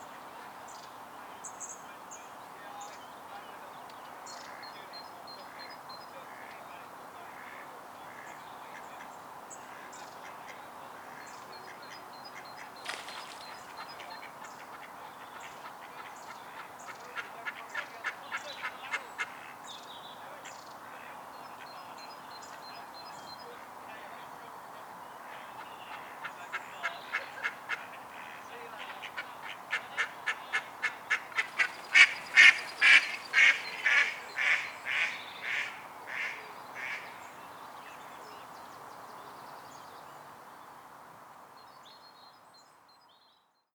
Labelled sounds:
Mallard (Anas platyrhynchos)